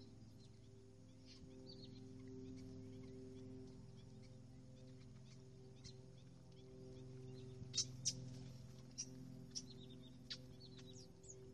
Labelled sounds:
Black-headed Weaver (Ploceus melanocephalus)